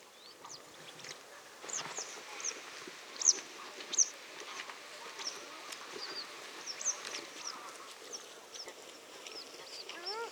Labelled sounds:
Eastern Yellow Wagtail (Motacilla tschutschensis)
- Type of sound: flight call
- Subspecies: tschutschensis
- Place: Durgun, Khovd, Mongolia
- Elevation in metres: 1200
- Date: 2022-09-03 09:00